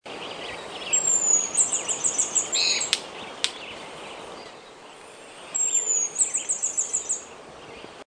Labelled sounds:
Western Spindalis (Spindalis zena)
- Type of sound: song
- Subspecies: pretrei
- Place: Cayo Coco, Ciego de Avila, Cuba
- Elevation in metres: 5
- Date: 2011-04-10 08:00